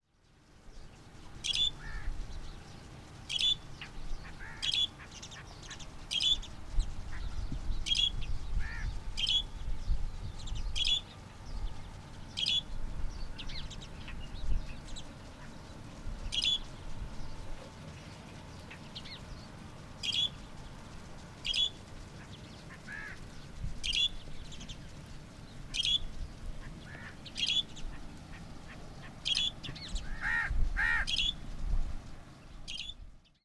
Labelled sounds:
Great Grey Shrike (Lanius excubitor)
- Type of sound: song
- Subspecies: pallidirostris
- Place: Wamm Farms, Dibba Al Fujairah, Fujairah, United Arab Emirates
- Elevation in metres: 20
- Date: 2021-04-02 09:30